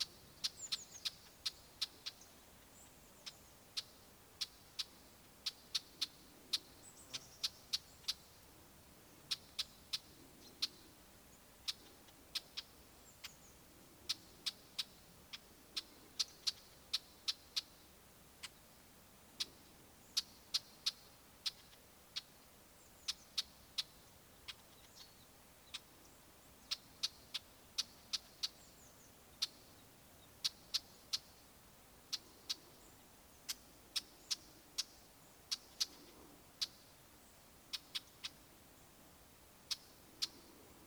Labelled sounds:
Red-backed Shrike (Lanius collurio)
- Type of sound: alarm call